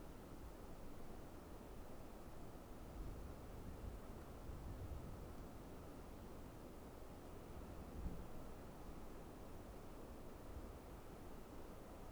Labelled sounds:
Fuegian Snipe (Gallinago stricklandii)
- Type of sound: nocturnal flight call